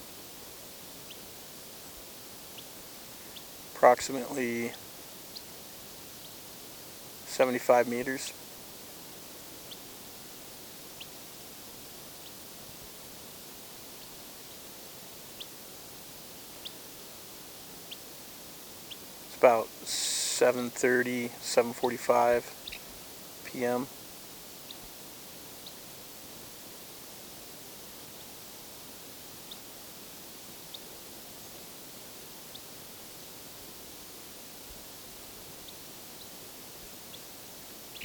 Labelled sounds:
American Grey Flycatcher (Empidonax wrightii)
- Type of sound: call